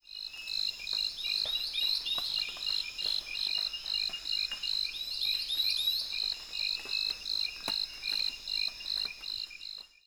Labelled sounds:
Fraser's Rufous Thrush (Stizorhina fraseri)
- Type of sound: song
- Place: Ouesso, Sangha, Congo (Brazzaville)
- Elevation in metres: 500
- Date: 2019-11-12 06:55